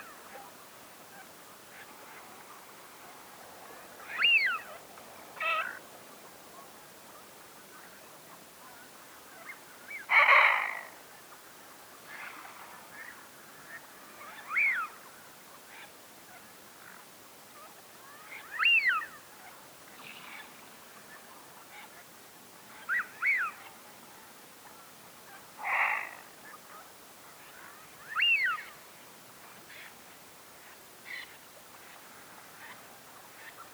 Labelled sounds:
Eurasian Wigeon (Mareca penelope)
- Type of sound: call